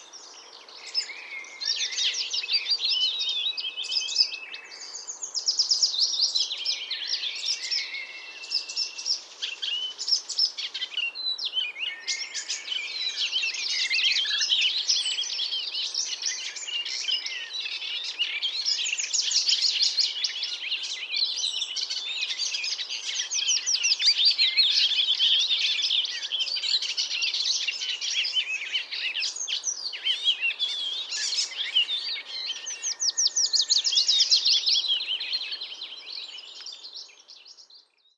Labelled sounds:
Icterine Warbler (Hippolais icterina)
- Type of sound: song